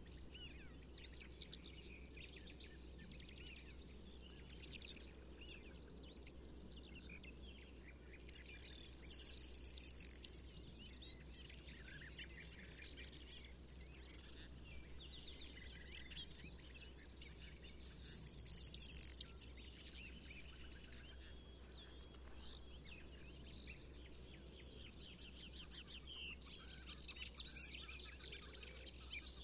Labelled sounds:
Corn Bunting (Emberiza calandra)
- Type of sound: song